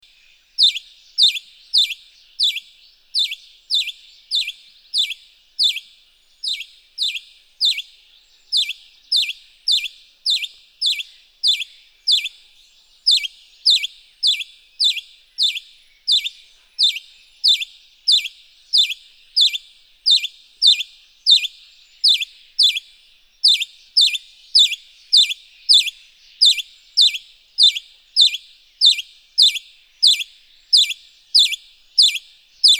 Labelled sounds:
Orange-throated Tanager (Wetmorethraupis sterrhopteron)
- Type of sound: dawn song
- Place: Shaime cutoff road, Zamora-Chinchipe, Ecuador
- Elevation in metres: 940
- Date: 2011-08-14 06:00
- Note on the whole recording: natural vocalization; dawn song from a bird on top of a tall tree on the edge of a clearing. Playback of this cut produced a few typical calls and then the bird flew off